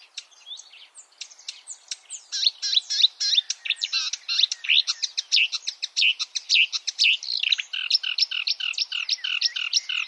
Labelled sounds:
Marsh Warbler (Acrocephalus palustris)
- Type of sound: song